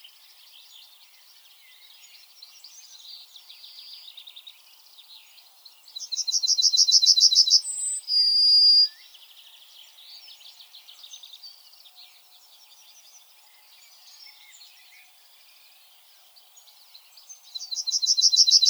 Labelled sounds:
Yellowhammer (Emberiza citrinella)
- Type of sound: song